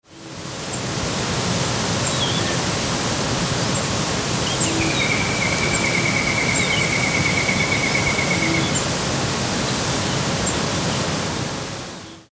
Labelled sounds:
Chestnut Antpitta (Grallaria blakei)
- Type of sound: song
- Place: Huánuco: Carpish Tunnel, Peru
- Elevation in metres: 2760
- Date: 1983-08-08
- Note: Id by P. and M. Isler